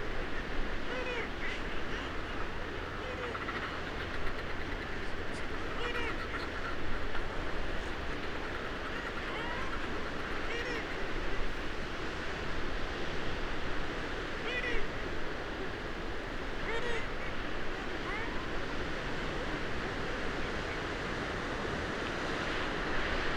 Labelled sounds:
Common Murre (Uria aalge)
- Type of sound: call